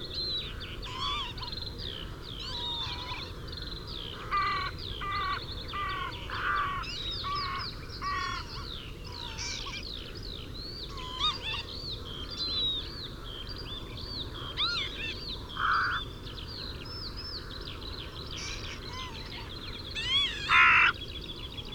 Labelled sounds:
Northern Lapwing (Vanellus vanellus)